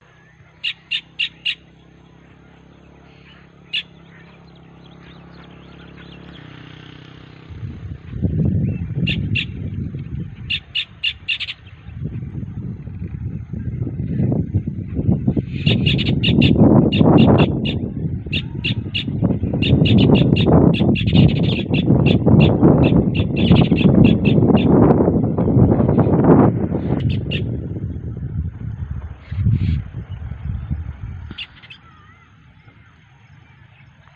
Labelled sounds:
Red-billed Buffalo Weaver (Bubalornis niger)
- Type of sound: call, song
- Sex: male
- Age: adult
- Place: Mandegee farm, oloitoktok, Kenya
- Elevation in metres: 1500
- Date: 2021-10-27 18:15
- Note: 3 birds constructing nests on top of a tree near the road